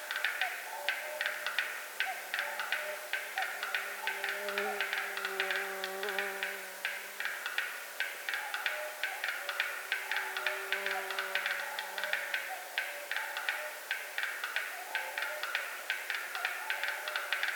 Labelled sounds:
Black-billed Capercaillie (Tetrao urogalloides)
- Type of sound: call